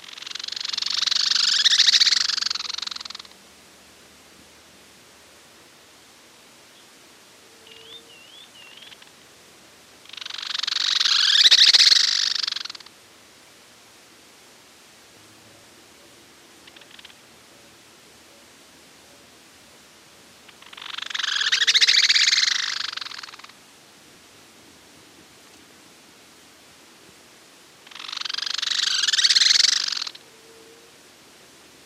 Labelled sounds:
Yellow-chinned Spinetail (Certhiaxis cinnamomeus)